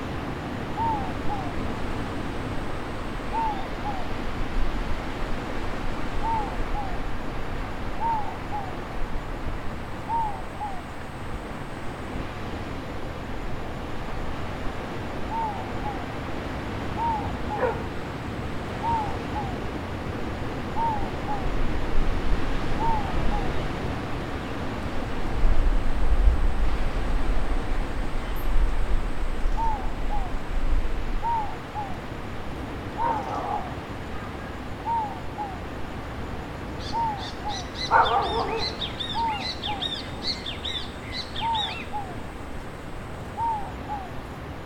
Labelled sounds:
Inca Dove (Columbina inca)
- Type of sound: song